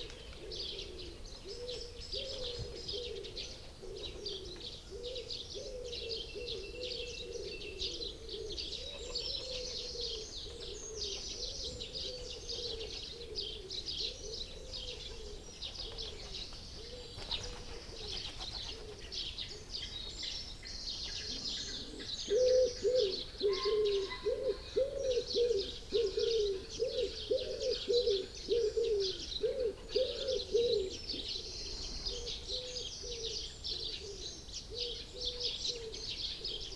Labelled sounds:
Common Wood Pigeon (Columba palumbus)